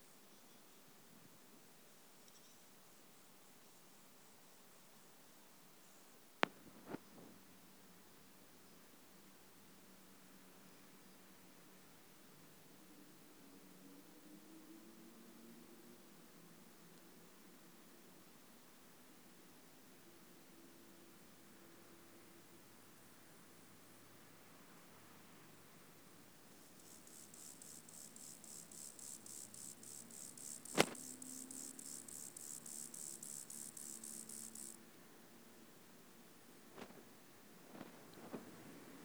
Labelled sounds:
Chorthippus mollis
- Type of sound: calling song